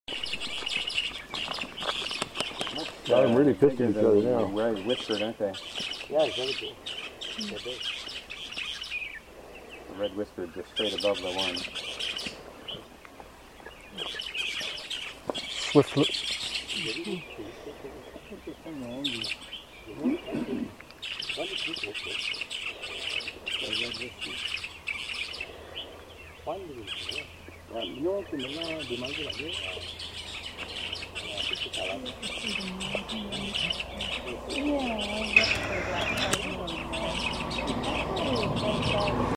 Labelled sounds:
Mauritius Bulbul (Hypsipetes olivaceus)
- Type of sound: call
- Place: Black River Gorge National Park, Bassin Blanc, Mauritius
- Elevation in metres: 480
- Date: 2013-12-03 08:00
- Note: Three birds were chattering and making all the noise, two together and one nearby